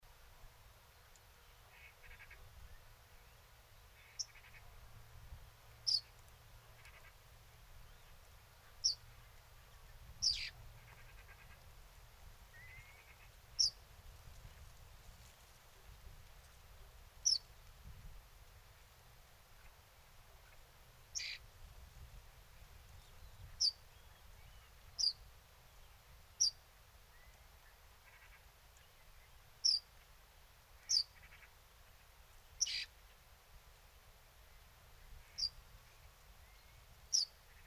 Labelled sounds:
Corn Bunting (Emberiza calandra)
- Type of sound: call
- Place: Alto Guadalquivir (near Villafranca de Córdoba), Córdoba, Andalucía, Spain
- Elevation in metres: 170
- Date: 2018-03-22
- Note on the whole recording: grabado en una dehesa ganadera de acebuche y encinas